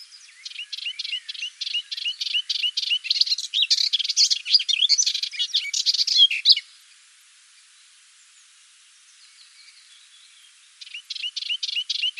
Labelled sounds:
Melodious Warbler (Hippolais polyglotta)
- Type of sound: song